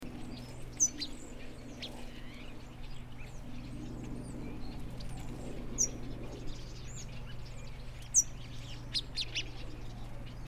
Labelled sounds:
Golden-crowned Sparrow (Zonotrichia atricapilla)
- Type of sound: call
- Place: Swan Lake, Victoria, Vancouver Island, BC, Canada
- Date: 2012-10-11 17:48